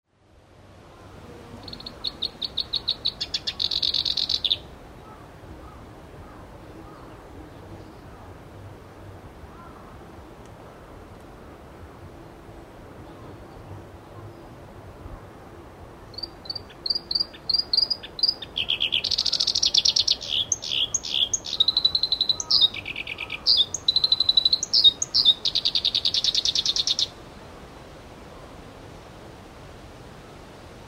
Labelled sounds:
Black-browed Reed Warbler (Acrocephalus bistrigiceps)
- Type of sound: song
- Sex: male
- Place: Aniva, Anivskii, Sakhalin Oblast, Russian Federation
- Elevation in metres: 0
- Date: 2013-07-14 14:00